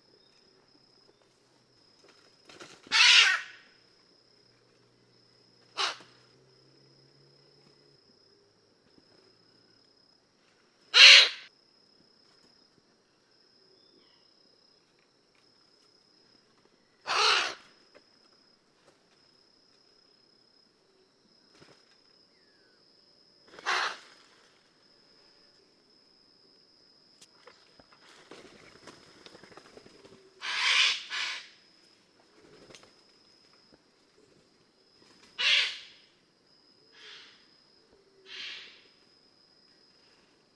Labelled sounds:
Western Parotia (Parotia sefilata)
- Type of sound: call